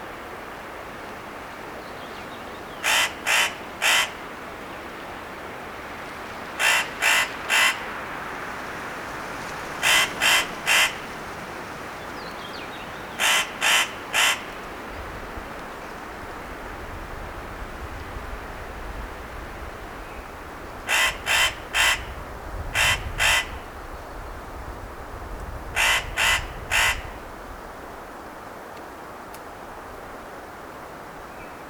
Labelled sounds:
Spotted Nutcracker (Nucifraga caryocatactes)